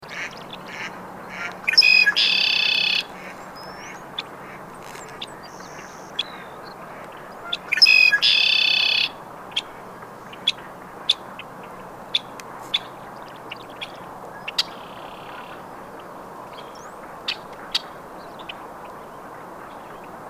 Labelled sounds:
Red-winged Blackbird (Agelaius phoeniceus)
- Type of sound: call, song
- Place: Humboldt, SK, Canada
- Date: 2013-05-04 07:28
- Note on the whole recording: male Recorded on a Marantz PMD661 recorder using a Sennheiser ME66 microphone